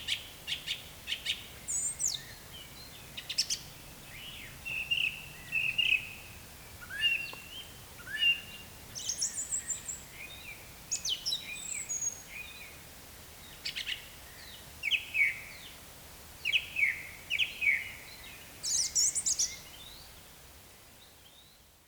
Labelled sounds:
Song Thrush (Turdus philomelos)
- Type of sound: song